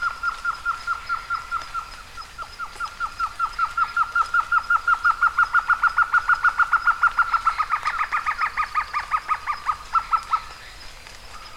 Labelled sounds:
Blue-crowned Trogon (Trogon curucui)
- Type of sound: song